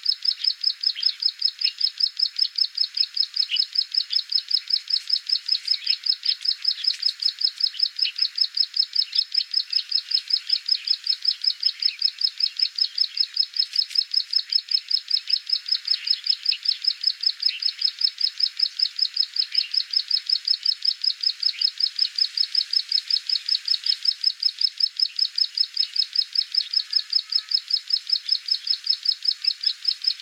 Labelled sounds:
Plain Prinia (Prinia inornata)
- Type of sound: song